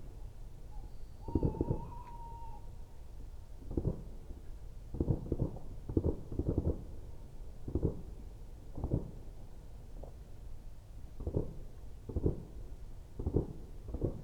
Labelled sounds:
Tawny Owl (Strix aluco)
- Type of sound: call